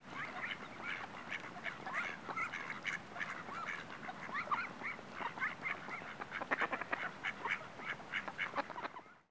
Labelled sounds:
Mallard (Anas platyrhynchos)
- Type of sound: call
- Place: Gemeinde Thüringen (near Thüringen), Bludenz, Vorarlberg, Austria
- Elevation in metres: 700
- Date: 2022-01-02 11:00
- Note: one "intersex" individual, i.e. plumage with male and female characteristics, does not take part in courtship displays apart from typical calls of female and male Mallards also soft calls from "intersex" individual (calls rising in pitch)